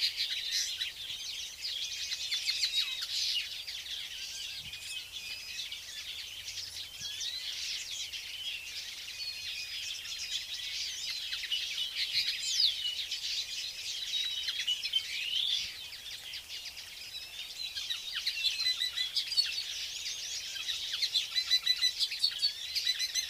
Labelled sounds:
Common Linnet (Linaria cannabina)